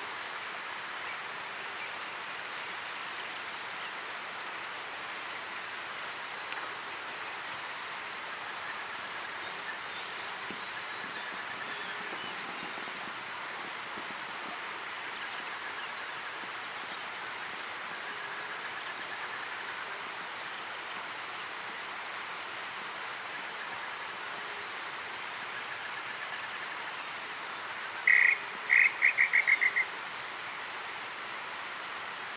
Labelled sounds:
Tataupa Tinamou (Crypturellus tataupa)
- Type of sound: song